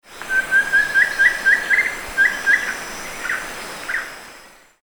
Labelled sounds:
Wing-barred Piprites (Piprites chloris)
- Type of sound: canto
- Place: Tabajara - Ramal do Caldeirão -ME do Machado, Brazil
- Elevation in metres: 80
- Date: 2018-07-03 16:25